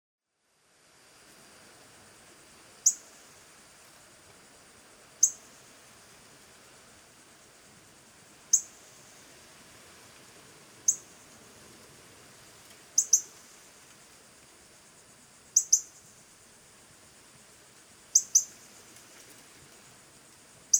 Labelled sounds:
Northern Cardinal (Cardinalis cardinalis)
- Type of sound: call
- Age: juvenile
- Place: Black Point Wildlife Drive, Merritt Island NWR, Florida, United States
- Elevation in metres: 0
- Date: 2013-07-16 12:34
- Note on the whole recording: tailess and barely out of nest